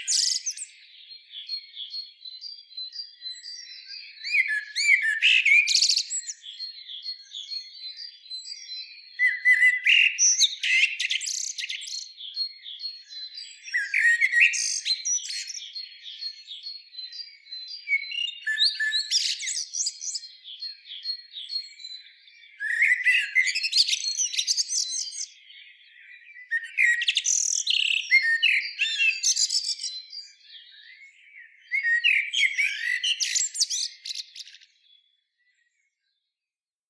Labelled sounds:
Common Blackbird (Turdus merula)
- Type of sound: song